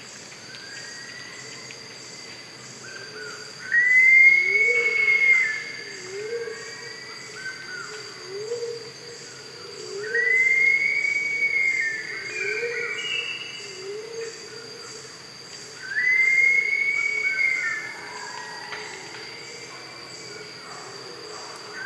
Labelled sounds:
Green-backed Kingfisher (Actenoides monachus)
- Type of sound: song